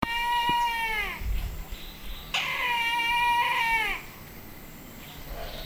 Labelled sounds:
Brahminy Kite (Haliastur indus)
- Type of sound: call
- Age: adult
- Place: Mingaladon Township (near Yangon), Yangon (North), Yangon Region, Myanmar
- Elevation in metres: 30
- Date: 2022-07-06 08:00